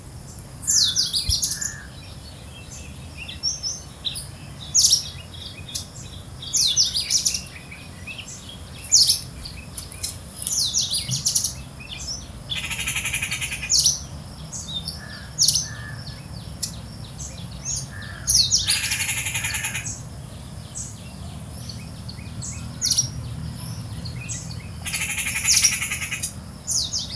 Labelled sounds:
Indian Robin (Copsychus fulicatus)
- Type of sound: song
- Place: IIT Madras, Chennai, Tamil Nadu, India
- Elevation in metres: 10
- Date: 2017-11-19 08:00